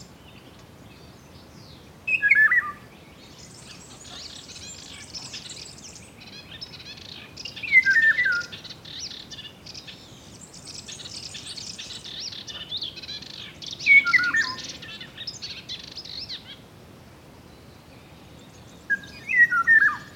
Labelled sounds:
Eurasian Golden Oriole (Oriolus oriolus)
- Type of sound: song